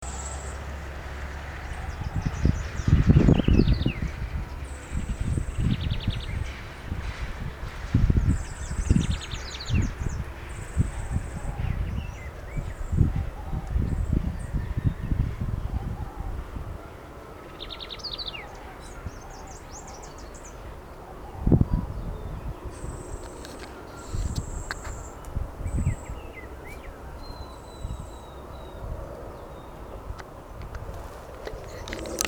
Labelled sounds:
Northern Beardless Tyrannulet (Camptostoma imberbe)
- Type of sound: song
- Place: El Tizatillo, near Tegucigalpa, Honduras
- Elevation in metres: 1300
- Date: 2017-04-08 08:00